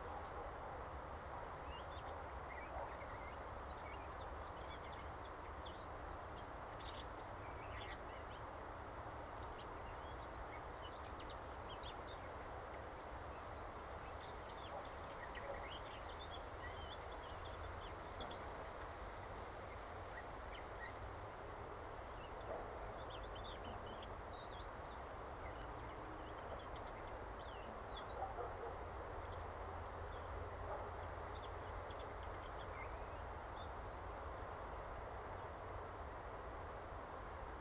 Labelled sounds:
Lesser Whitethroat (Curruca curruca)
- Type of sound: song, subsong
- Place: Cheboksary, gorod Cheboksary, Chuvashia, Russian Federation
- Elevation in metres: 190
- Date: 2013-08-03 11:30